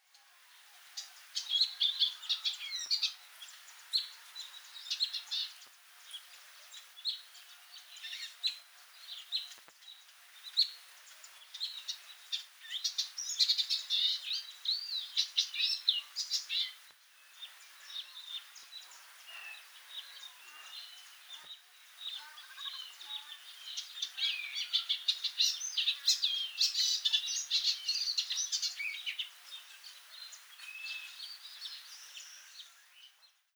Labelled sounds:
Western Olivaceous Warbler (Iduna opaca)
- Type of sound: song
- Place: Simal, Fatick, Senegal
- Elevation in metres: 5
- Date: 2020-01-19 10:00